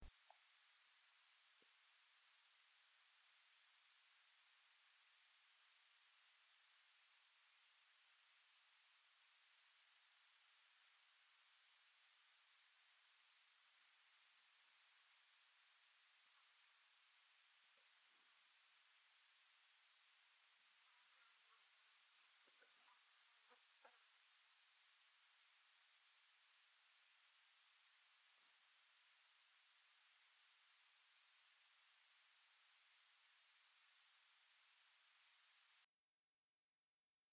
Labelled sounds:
Eyrean Grasswren (Amytornis goyderi)
- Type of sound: call
- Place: Murnpeowie, South Australia, Australia
- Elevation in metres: 30
- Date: 2017-05-15 16:00
- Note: Soft contact-type 'seep' calls